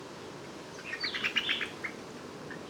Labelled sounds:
Brown-headed Thrush (Turdus chrysolaus)
- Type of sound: call
- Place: Dongyin Nursery, Taiwan
- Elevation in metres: 20
- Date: 2021-04-13 09:30